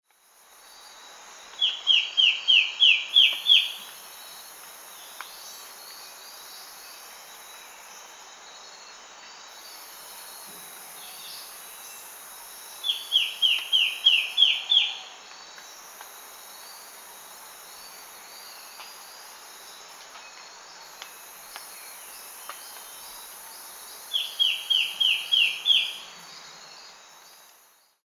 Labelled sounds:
Stub-tailed Antbird (Sipia berlepschi)
- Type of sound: song
- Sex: male
- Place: Esmeraldas: Awacachi Biological Corridor, Río Bogotá area, Ecuador
- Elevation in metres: 100